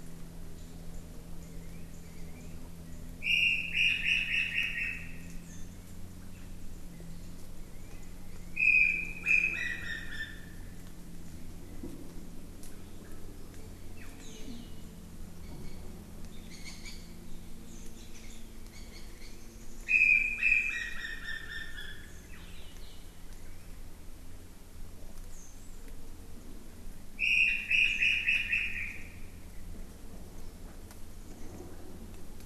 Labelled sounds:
Brown Tinamou (Crypturellus obsoletus)
- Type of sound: song